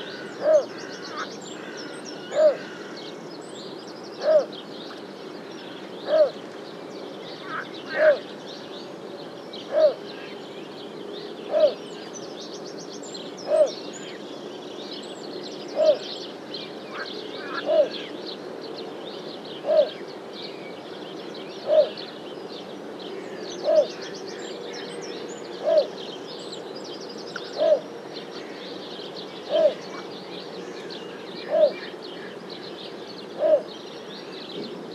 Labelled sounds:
Little Bittern (Ixobrychus minutus)
- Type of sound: song